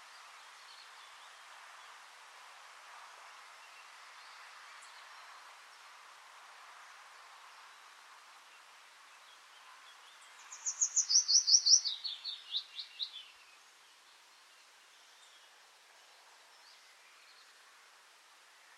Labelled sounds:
Willow Warbler (Phylloscopus trochilus)
- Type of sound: song